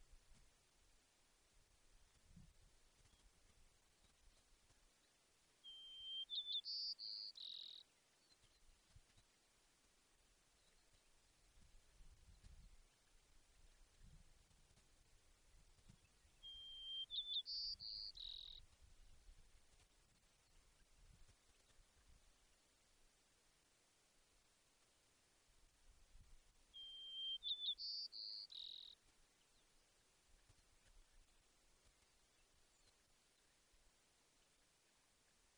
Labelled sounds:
White-crowned Sparrow (Zonotrichia leucophrys)
- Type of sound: song